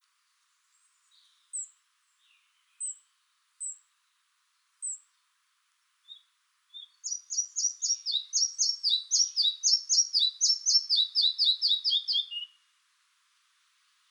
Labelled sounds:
Red-breasted Flycatcher (Ficedula parva)
- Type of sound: song
- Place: Schoonloo, Aa en Hunze, Drenthe, Netherlands
- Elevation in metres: 20
- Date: 2015-06-10 12:00